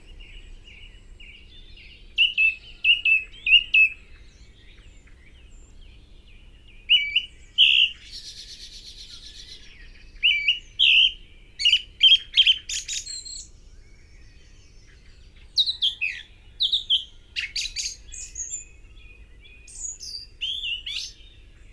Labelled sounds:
Song Thrush (Turdus philomelos)
- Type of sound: song
- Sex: male
- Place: Ryedale District (near West Lutton), North Yorkshire, England, United Kingdom
- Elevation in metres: 100
- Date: 2014-03-05 06:02
- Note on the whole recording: Song thrush song ... not filtered ... parabolic ... local artisan hammering large metal plates